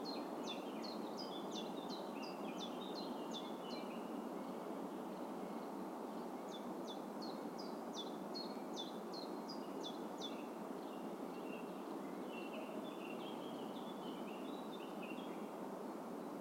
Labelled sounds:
Eurasian Blackcap (Sylvia atricapilla)
- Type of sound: song